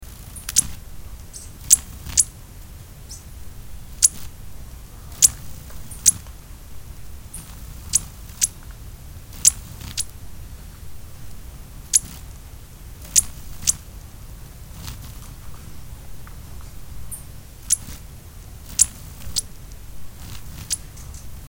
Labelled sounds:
Hoary Puffleg (Haplophaedia lugens)
- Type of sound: call
- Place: Reserva Las Grallarias, Mindo, Pichincha, Ecuador
- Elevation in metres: 2000
- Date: 2009-10-25 17:00